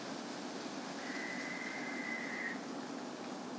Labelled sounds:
Western Barn Owl (Tyto alba)
- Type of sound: call, flight call, nocturnal flight call
- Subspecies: alba
- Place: Knott End-on-Sea, Fylde, Lancashire, England, United Kingdom
- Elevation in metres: 0
- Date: 2019-10-15 20:22